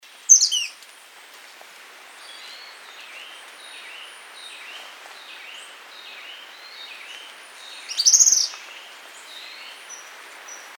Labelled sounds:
Yellow-bellied Chat-Tyrant (Silvicultrix diadema)
- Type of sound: call, song
- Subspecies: gratiosa
- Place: Guacamayos Ridge, Napo, Ecuador
- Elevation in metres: 2100
- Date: 2009-02-14 07:54
- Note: One call then one song. Edited to remove talking. Response to playback. Score for song